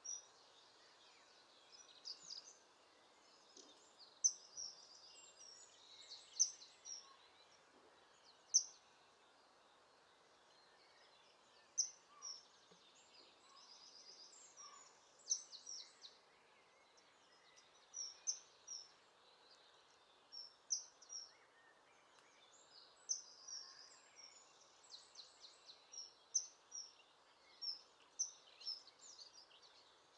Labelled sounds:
Common Kingfisher (Alcedo atthis)